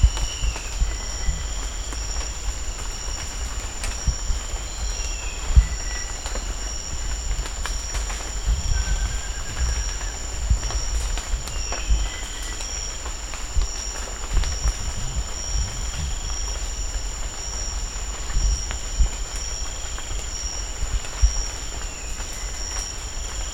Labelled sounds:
Black-crowned Antshrike (Thamnophilus atrinucha)
- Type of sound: song